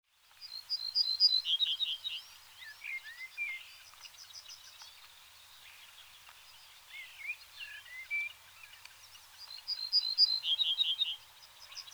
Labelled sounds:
Ortolan Bunting (Emberiza hortulana)
- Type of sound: song
- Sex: male
- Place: Hornborgasjön, Västra Götaland, Sweden
- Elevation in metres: 120
- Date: 1966-05-13 00:00